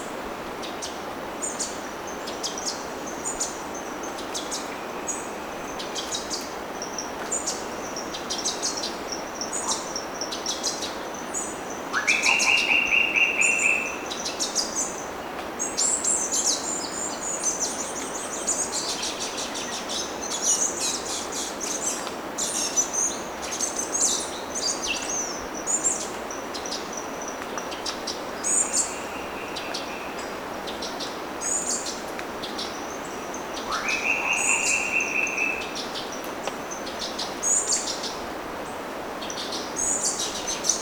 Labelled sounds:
Ochre-breasted Tanager (Chlorothraupis stolzmanni)